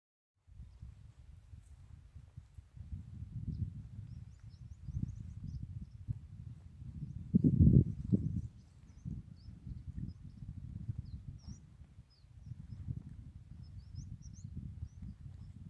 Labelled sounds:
Horned Lark (Eremophila alpestris)
- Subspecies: peregrina
- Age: adult
- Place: Toca, Boyacá, Colombia
- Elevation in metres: 2700
- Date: 2017-11-20 11:30